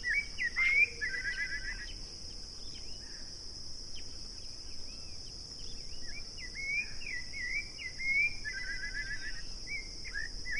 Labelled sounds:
Pale-breasted Thrush (Turdus leucomelas)
- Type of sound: song